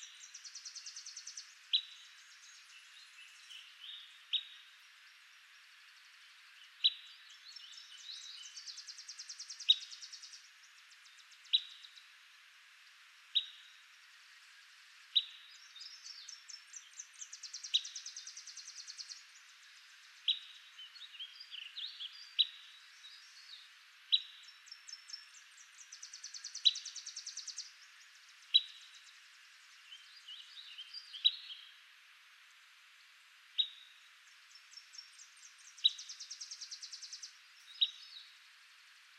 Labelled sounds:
Alder Flycatcher (Empidonax alnorum)
- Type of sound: call